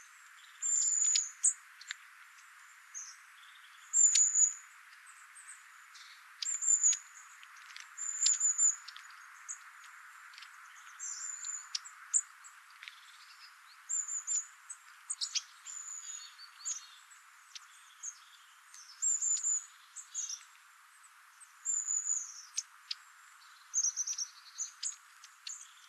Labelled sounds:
Long-tailed Tit (Aegithalos caudatus)